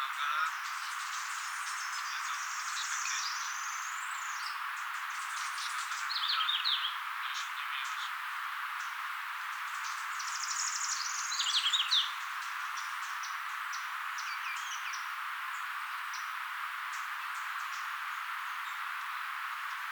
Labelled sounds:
Ashy-throated Bush Tanager (Chlorospingus canigularis)
- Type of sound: song